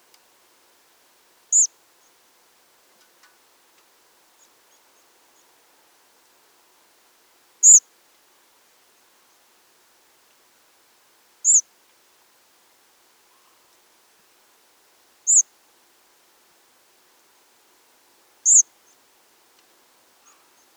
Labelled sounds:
Hawfinch (Coccothraustes coccothraustes)
- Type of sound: call